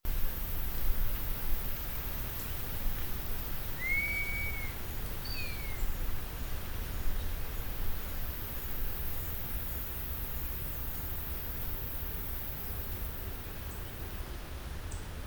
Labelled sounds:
Rufous Mourner (Rhytipterna holerythra)
- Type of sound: song
- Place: Pipeline Road, Soberania National Park, Panama
- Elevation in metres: 70
- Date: 2017-03-03 09:53
- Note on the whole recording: Songs at 0:03, 0:43, 2:13, 3:37, 4:11, and 4:48. I did not locate the mourner, but I think he was about 50 m away, up in the trees